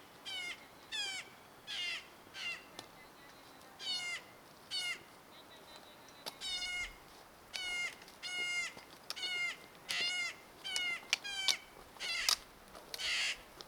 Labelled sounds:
Spotted Nutcracker (Nucifraga caryocatactes)
- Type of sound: call